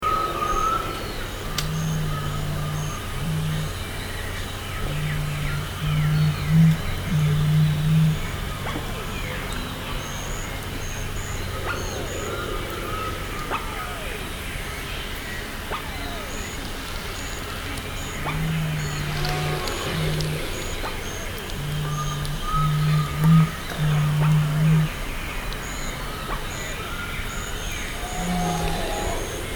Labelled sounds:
Bare-faced Curassow (Crax fasciolata)
- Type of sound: call, song
- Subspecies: grayi
- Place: San Miguelito Jaguar Reserve, Bolivia
- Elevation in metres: 300
- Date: 2017-09-22 05:30